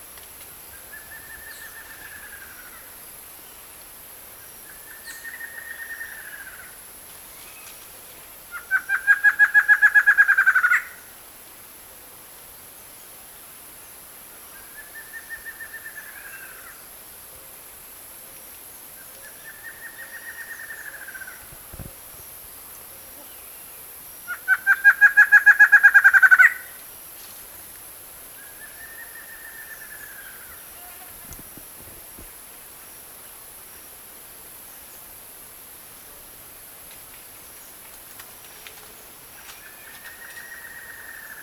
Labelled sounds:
Chestnut-backed Antshrike (Thamnophilus palliatus)
- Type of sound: song